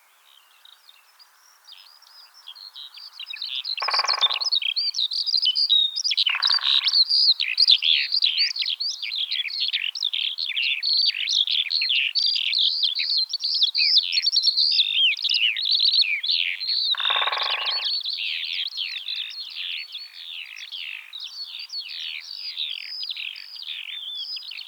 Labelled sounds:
Eurasian Skylark (Alauda arvensis)